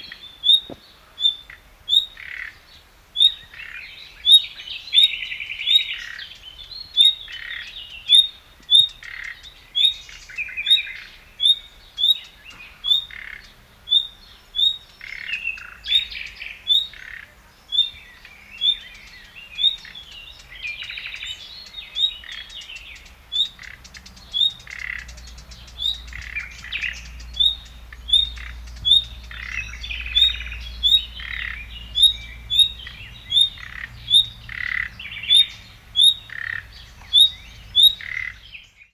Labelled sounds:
Common Nightingale (Luscinia megarhynchos)